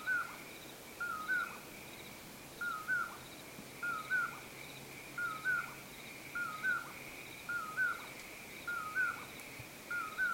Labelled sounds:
Common Poorwill (Phalaenoptilus nuttallii)
- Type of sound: song